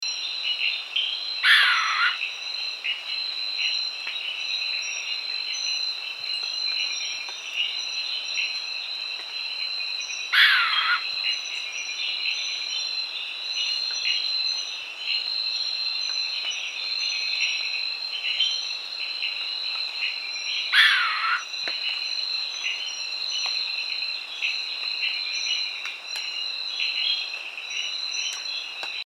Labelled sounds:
Sri Lanka Frogmouth (Batrachostomus moniliger)
- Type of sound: call?
- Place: Sinharaja NP, Ratnapura, Sri Lanka
- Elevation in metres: 500
- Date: 2014-12-12